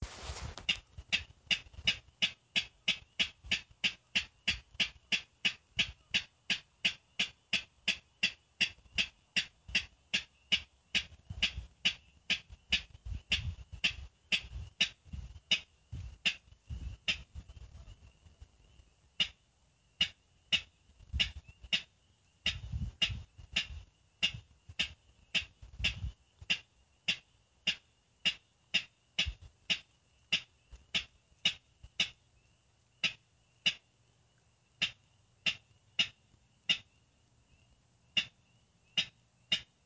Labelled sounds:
King Rail (Rallus elegans)
- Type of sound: call
- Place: Goose Pond FWA, Greene Co, Indiana, United States
- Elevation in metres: 140
- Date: 2017-04-01 06:30
- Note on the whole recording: Bird giving "kek" calls spontaneously in a cattail patch along a country road. No effort was made to view the bird, which was within 20 feet